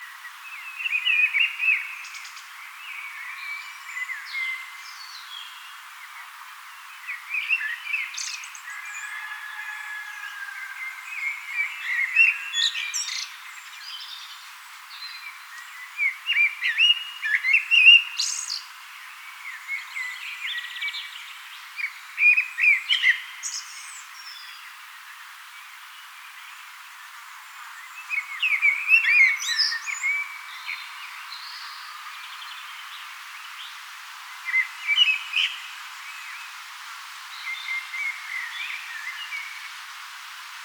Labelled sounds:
Common Blackbird (Turdus merula)
- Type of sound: song
- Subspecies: cabrerae
- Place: Parque natural do ribeiro Frio, Madeira, Portugal
- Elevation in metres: 650
- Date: 2014-08-02 09:19